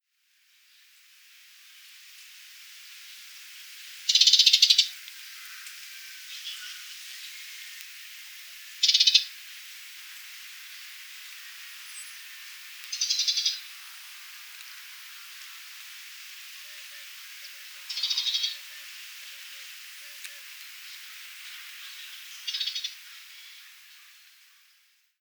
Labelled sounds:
Melodious Warbler (Hippolais polyglotta)
- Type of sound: call, song
- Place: Bissau, Bissau, Guinea-Bissau
- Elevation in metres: 30
- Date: 2020-01-13 07:34